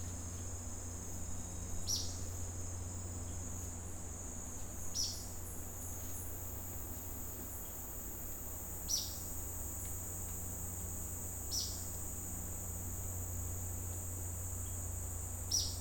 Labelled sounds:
Ornate Flycatcher (Myiotriccus ornatus)
- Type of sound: song